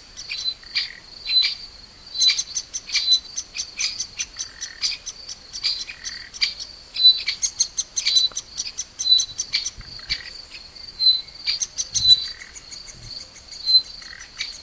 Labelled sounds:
Great Spotted Woodpecker (Dendrocopos major)